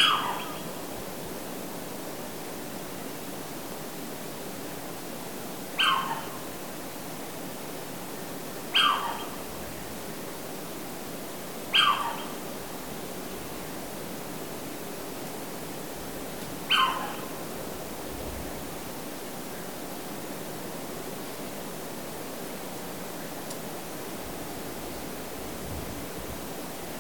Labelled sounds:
Little Owl (Athene noctua)
- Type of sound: call